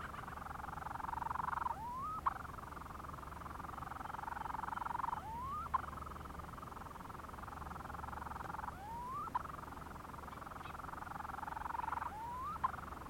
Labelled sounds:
Leach's Storm Petrel (Hydrobates leucorhous)